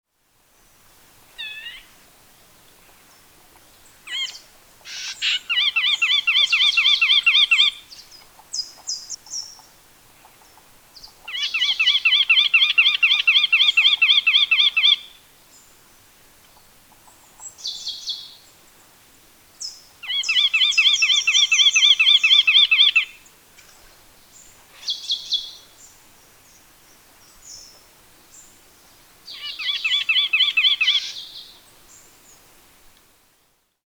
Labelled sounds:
Algerian Nuthatch (Sitta ledanti)
- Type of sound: song
- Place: Djimla, Jijel Province, Algeria
- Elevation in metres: 550
- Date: 2018-12-20 08:00